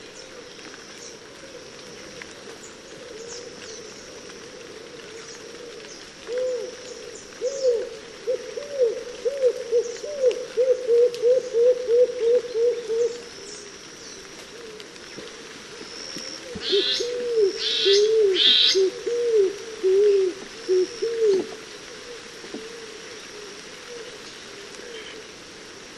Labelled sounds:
Red-bellied Fruit Dove (Ptilinopus greyi)
- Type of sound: song